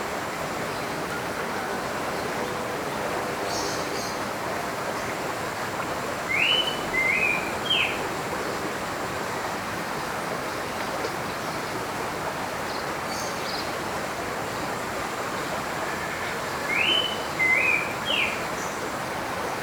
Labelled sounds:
Horsfield's Babbler (Malacocincla sepiaria)
- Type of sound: song